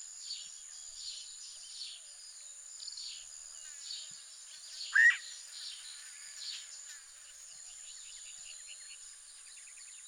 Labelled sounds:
Elegant Quail (Callipepla douglasii)
- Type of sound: song